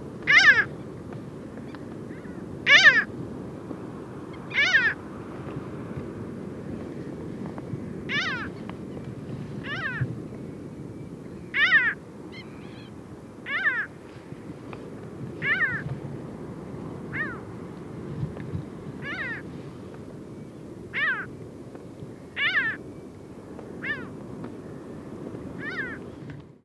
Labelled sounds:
Mediterranean Gull (Ichthyaetus melanocephalus)
- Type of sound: call